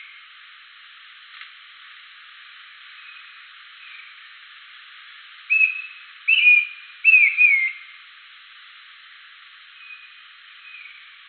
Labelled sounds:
Chestnut-backed Antbird (Poliocrania exsul)
- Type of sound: song